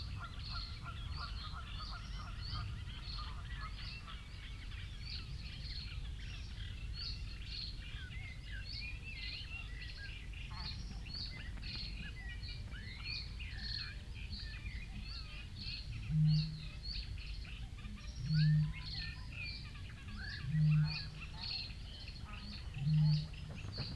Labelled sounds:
Eurasian Bittern (Botaurus stellaris)
- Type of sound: song